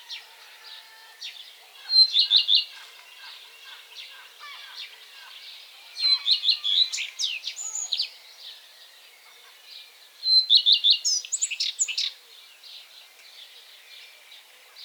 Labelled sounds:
Common Redstart (Phoenicurus phoenicurus)
- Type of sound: song